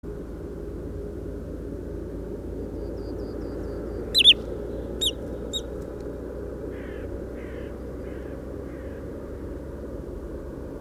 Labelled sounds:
Wood Sandpiper (Tringa glareola)
- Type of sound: flight call
- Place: Surgutsky District, Khanty-Mansiyskiy avtonomnyy okrug, Russian Federation
- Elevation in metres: 60
- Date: 2018-05-29 07:00